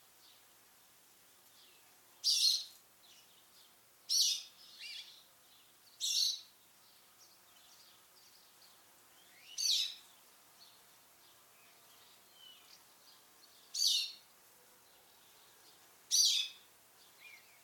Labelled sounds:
Rock Sparrow (Petronia petronia)
- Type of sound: call
- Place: Aspiran, Hérault, Occitanie, France
- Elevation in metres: 80
- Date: 2020-03-20 08:30